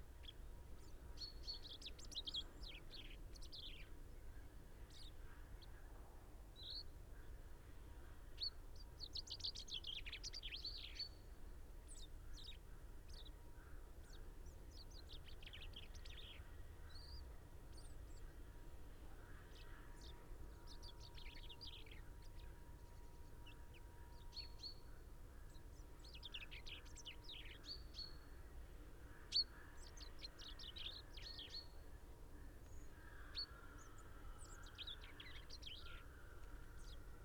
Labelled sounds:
Common Chaffinch (Fringilla coelebs)